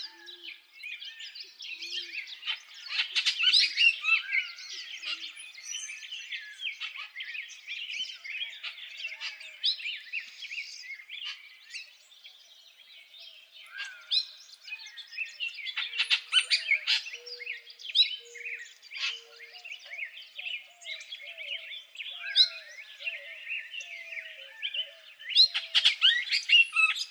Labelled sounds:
Bullock's Oriole (Icterus bullockii)
- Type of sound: song